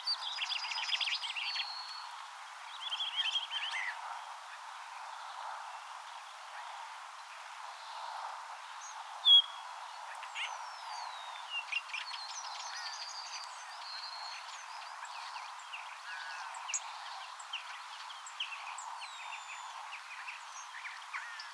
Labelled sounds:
Common Starling (Sturnus vulgaris)
- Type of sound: song